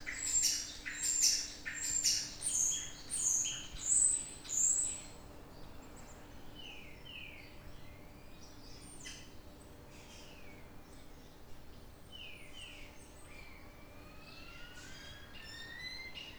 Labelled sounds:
Common Starling (Sturnus vulgaris)
- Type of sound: call, imitation, song
- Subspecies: granti
- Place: Santa Maria Airport (Entrada), Vila do Porto, Açores, Portugal
- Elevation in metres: 110
- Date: 2023-04-29 08:44